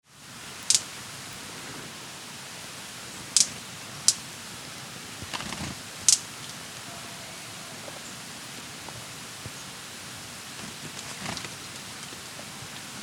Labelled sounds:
Rufous-headed Pygmy Tyrant (Pseudotriccus ruficeps)
- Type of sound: bill/wing snapping
- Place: Pichincha: Tandayapa ridge 3 km SSW Tandayapa, Ecuador
- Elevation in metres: 2300
- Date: 1995-11-18 13:30